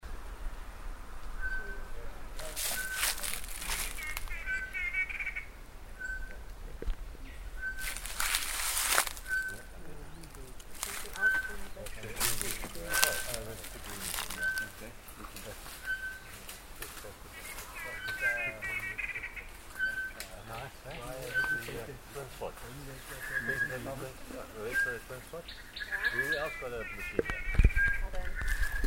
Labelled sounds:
Lowland Tiny Greenbul (Phyllastrephus debilis)
- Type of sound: call
- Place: Chibabava, Sofala, Mozambique
- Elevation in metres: 60
- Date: 2016-01-21 09:00